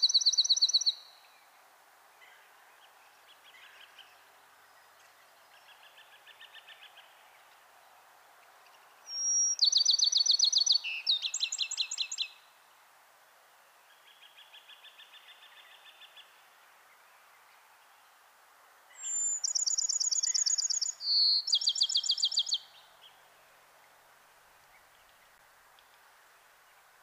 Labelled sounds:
Bachman's Sparrow (Peucaea aestivalis)
- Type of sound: song